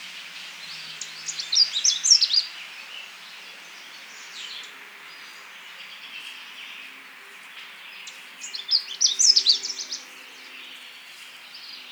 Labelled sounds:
Canada Warbler (Cardellina canadensis)